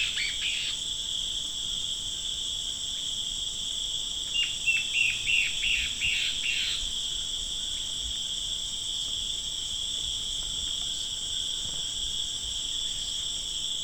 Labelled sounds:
Peruvian Warbling Antbird (Hypocnemis peruviana)
- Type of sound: song